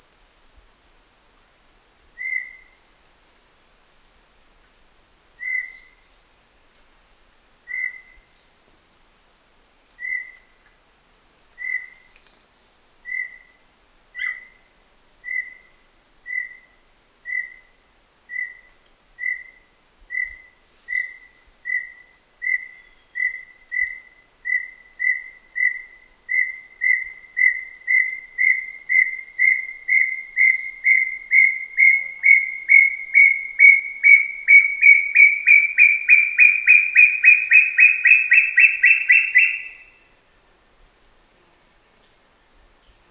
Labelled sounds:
Brown Tinamou (Crypturellus obsoletus)
- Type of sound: song
- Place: Paranapiacaba, Santo André, São Paulo State, Brazil
- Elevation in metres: 850
- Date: 2019-08-10 11:00